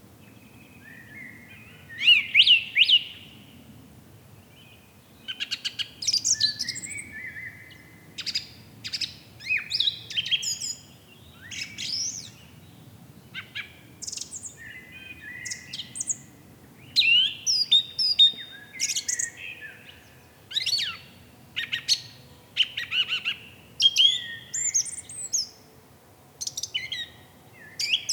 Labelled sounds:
Song Thrush (Turdus philomelos)
- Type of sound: song